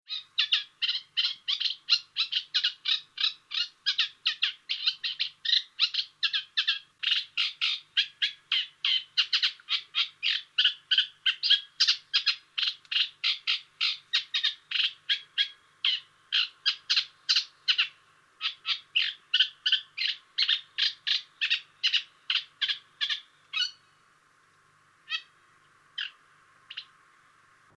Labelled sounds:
Eurasian Reed Warbler (Acrocephalus scirpaceus)
- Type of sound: song
- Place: Krogstorpsdammen, Mölltorp, Västergötland, Sweden
- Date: 2008-06-14